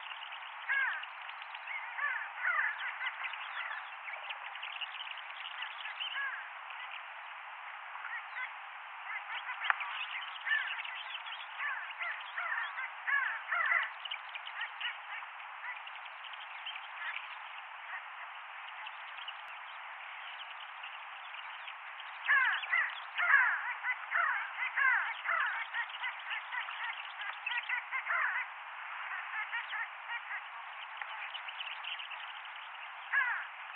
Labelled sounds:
Pin-tailed Sandgrouse (Pterocles alchata)
- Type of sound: flight call
- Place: Campo de Belchite (near Vinaceite), Teruel, Aragón, Spain
- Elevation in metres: 240
- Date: 2015-04-24 10:30